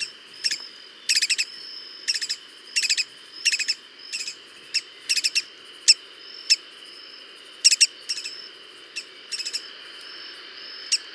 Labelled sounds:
White-bellied Mountaingem (Lampornis hemileucus)
- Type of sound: call